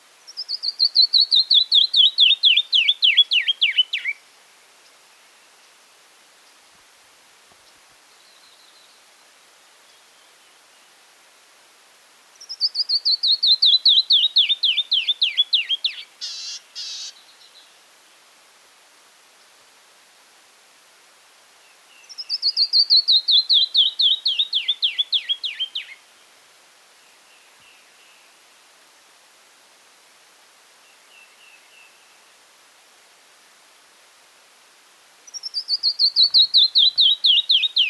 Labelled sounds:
Canyon Wren (Catherpes mexicanus)
- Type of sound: song